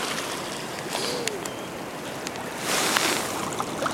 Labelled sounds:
Common Eider (Somateria mollissima)
- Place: Pleubian, Côtes-d'Armor, Bretagne, France
- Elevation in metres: 0
- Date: 2020-11-30 10:00